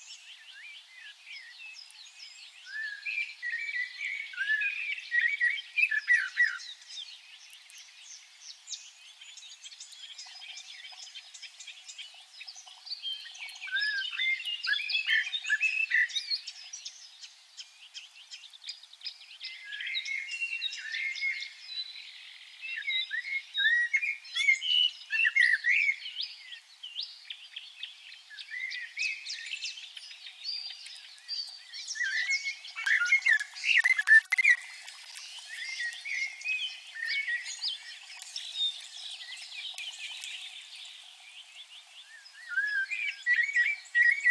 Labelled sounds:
Common Blackbird (Turdus merula)
- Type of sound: song